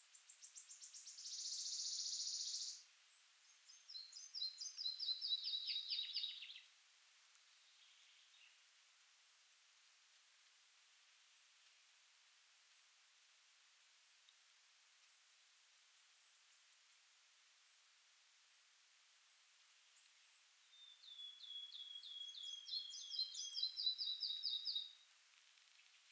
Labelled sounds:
Red-breasted Flycatcher (Ficedula parva)
- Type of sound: song